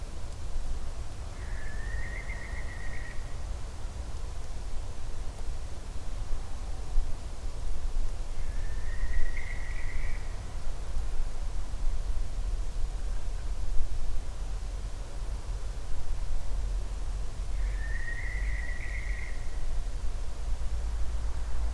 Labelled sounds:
Western Barn Owl (Tyto alba)
- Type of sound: call
- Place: Arrondissement de Poitiers (near Liniers), Vienne, Nouvelle-Aquitaine, France
- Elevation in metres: 130
- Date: 2023-03-22 01:00